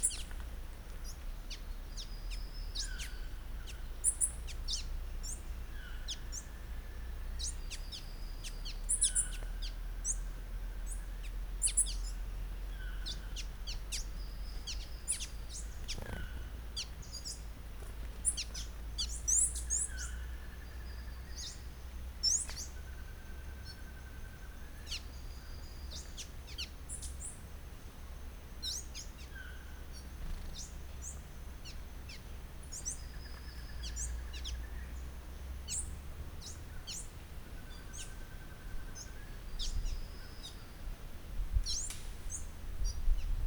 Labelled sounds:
White-shouldered Tanager (Loriotus luctuosus)
- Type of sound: call
- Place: Pipeline Road, Soberania National Park, Panama
- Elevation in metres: 70
- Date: 2016-12-13 06:33
- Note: A group of about 8 White-shouldered Tanagers was calling and fussing about 2 to 3 m high in brush right along the trail. I was within 2 to 5 m of these birds during the recording